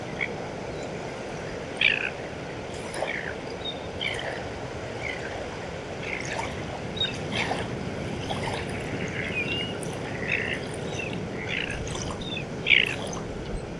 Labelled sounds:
Greater Crested Tern (Thalasseus bergii)
- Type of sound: flight call
- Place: Anaa, Îles Tuamotu, Îles Tuamotu-Gambier, France
- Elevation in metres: 0
- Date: 2021-01-20 16:11